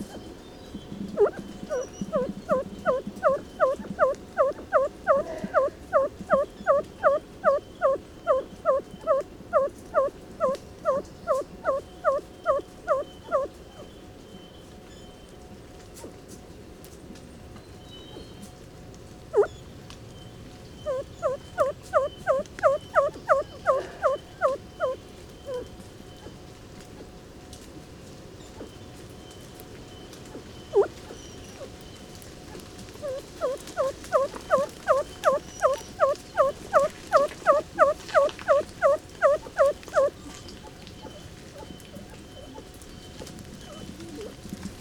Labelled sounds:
Mikado Pheasant (Syrmaticus mikado)
- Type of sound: call